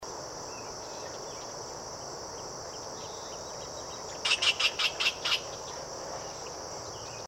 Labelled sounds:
Least Bittern (Ixobrychus exilis)
- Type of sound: call
- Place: Whitemarsh Township (near Fort Washington), Montgomery County, Pennsylvania, United States
- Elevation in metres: 100
- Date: 2019-08-08 06:27
- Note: rack rack rack